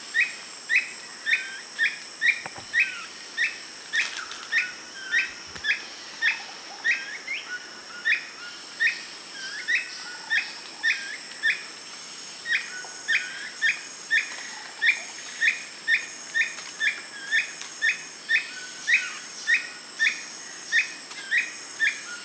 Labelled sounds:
Cinereous Antshrike (Thamnomanes caesius)
- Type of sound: call